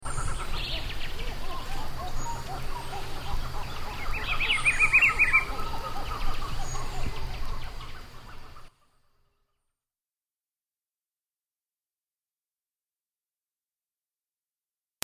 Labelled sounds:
Rufous-browed Peppershrike (Cyclarhis gujanensis)
- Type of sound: song
- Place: APA da Bacia do Rio Paraíba do Sul - Guarulhos, SP, Brazil
- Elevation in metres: 1050
- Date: 2010-01-25 09:40